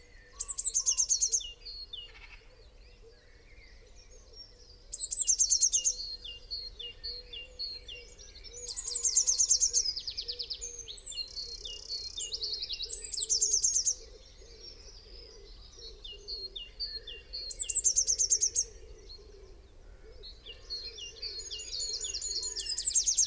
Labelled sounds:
Eurasian Blue Tit (Cyanistes caeruleus)
- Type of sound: call